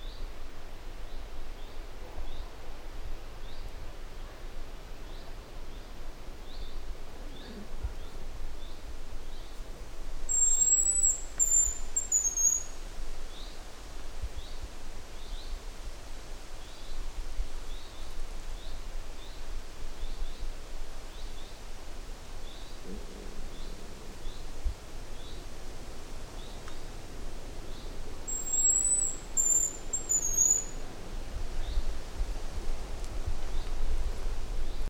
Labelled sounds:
Hazel Grouse (Tetrastes bonasia)
- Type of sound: song